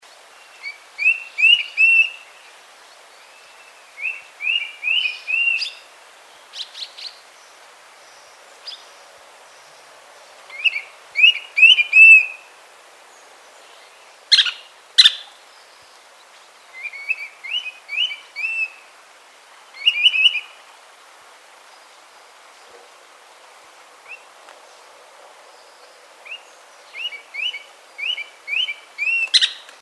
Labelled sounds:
Bright-rumped Attila (Attila spadiceus)
- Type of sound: call, song
- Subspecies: parambae
- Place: Rio Silanche, Pedro Vicente Maldonado, Pichincha, Ecuador
- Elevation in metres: 400
- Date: 2001-09-13 14:00